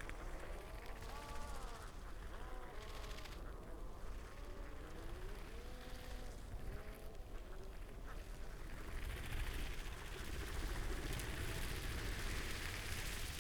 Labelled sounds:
Atlantic Puffin (Fratercula arctica)
- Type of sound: call